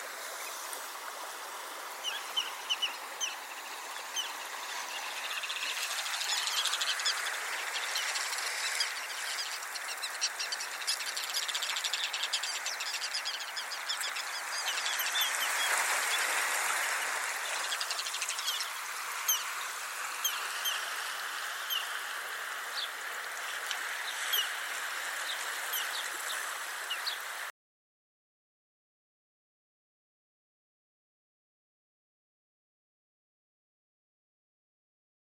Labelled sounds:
Ruddy Turnstone (Arenaria interpres)
- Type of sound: interactive calling
- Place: Praia do Forte do Cão, Caminha, Viana do Castelo, Portugal
- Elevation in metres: 0
- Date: 0221-08-31 11:51